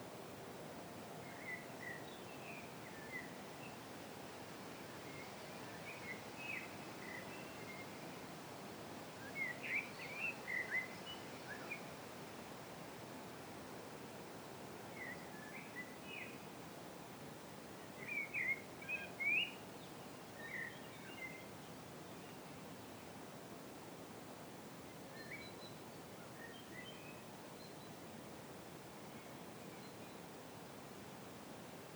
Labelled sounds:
Common Blackbird (Turdus merula)
- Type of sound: song